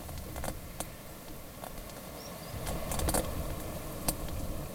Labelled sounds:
Common Sandpiper (Actitis hypoleucos)
- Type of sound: nocturnal flight call
- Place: EIN Alta Garrotxa - Cingles de Gitarriu, Spain
- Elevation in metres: 950
- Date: 2020-09-02 04:33